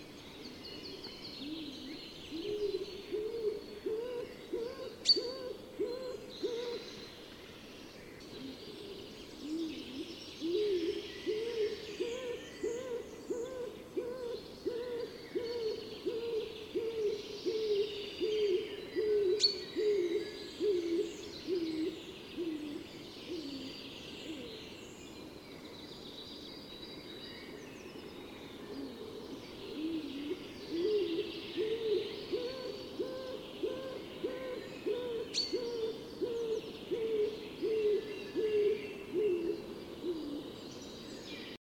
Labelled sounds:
Stock Dove (Columba oenas)
- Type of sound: Song